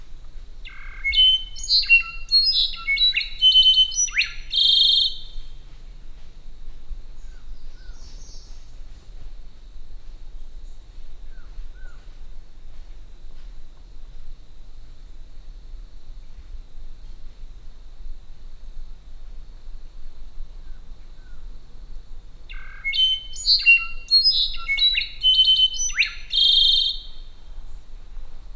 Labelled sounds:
Slate-colored Solitaire (Myadestes unicolor)
- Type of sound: song
- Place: Lagos de Montebello, Chiapas, Mexico
- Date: 2006-01-10 9:00